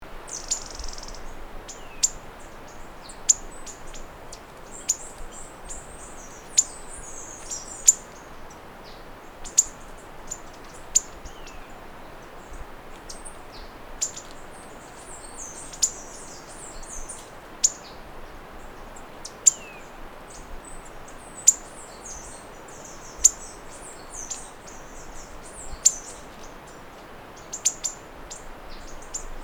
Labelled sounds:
Grey-hooded Bush Tanager (Cnemoscopus rubrirostris)
- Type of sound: call
- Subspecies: rubrirostris
- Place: R. N. Rio Blanco, Caldas, Colombia
- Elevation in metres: 2800
- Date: 2008-07-20 08:15